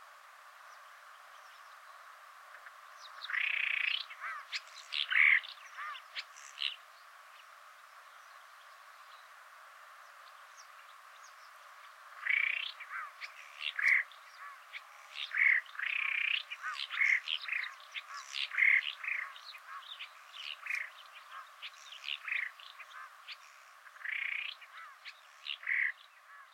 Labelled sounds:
Black-crowned Tchagra (Tchagra senegalus)
- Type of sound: song